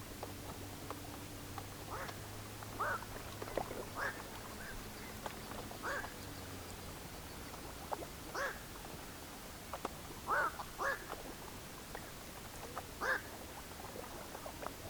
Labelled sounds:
Black-crowned Night Heron (Nycticorax nycticorax)
- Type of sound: nocturnal flight call